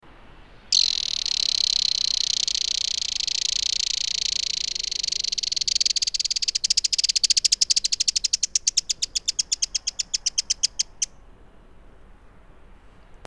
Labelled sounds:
Cactus Canastero (Pseudasthenes cactorum)
- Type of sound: song
- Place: Nazca-Cuzco Highway, 23.5km east of Nazca, Nazca, Peru
- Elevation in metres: 1470
- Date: 2011-03-30 12:50